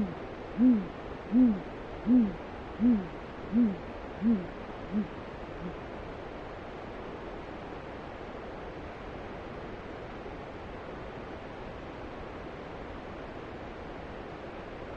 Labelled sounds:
Great Grey Owl (Strix nebulosa)
- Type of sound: song